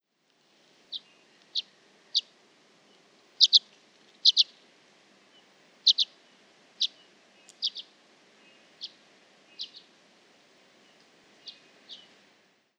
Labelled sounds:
Common Redpoll (Acanthis flammea)
- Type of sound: flight call
- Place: Baggböle, Umeå, Västerbottens län, Sweden
- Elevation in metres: 10
- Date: 2022-01-12 08:00